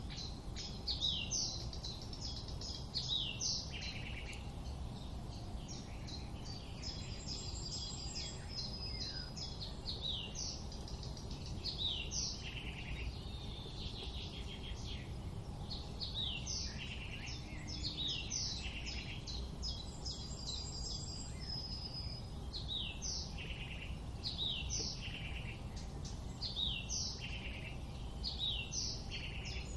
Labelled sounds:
Blyth's Reed Warbler (Acrocephalus dumetorum)
- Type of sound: imitation, song
- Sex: male
- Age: adult
- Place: Region Hannover (near Langenhagen), Niedersachsen, Germany
- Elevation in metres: 50
- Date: 2021-06-24 05:17
- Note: Tascam DR-05X – recording not modified. Recorded in ground herbal layer. Bird was mainly singing from the top of a mugwort (Artemisia vulgaris – „Beifuß“ in German) plant. Multiple imitations